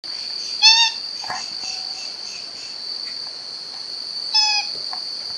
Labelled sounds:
Least Grebe (Tachybaptus dominicus)
- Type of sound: song
- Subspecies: brachyrhynchus
- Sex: female, male
- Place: Santa Rita do Novo Destino, Goiás, Chácara Jayrson, Brazil
- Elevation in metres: 500
- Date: 2018-04-30 7:05